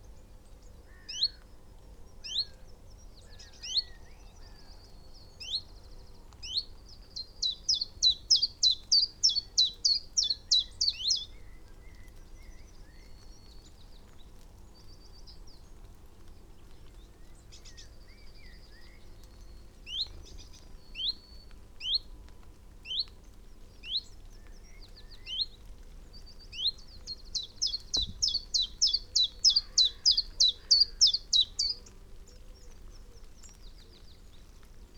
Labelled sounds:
Common Chiffchaff (Phylloscopus collybita)